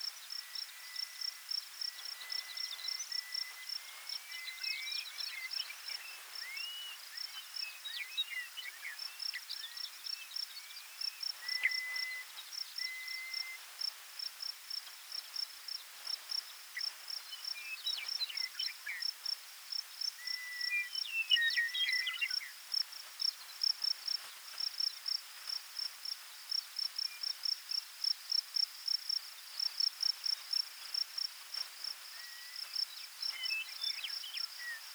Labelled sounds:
Long-billed Curlew (Numenius americanus)
- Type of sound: call, song
- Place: County Road 735, Heppner, Morrow County, Oregon, United States
- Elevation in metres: 600
- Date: 2021-05-26 11:08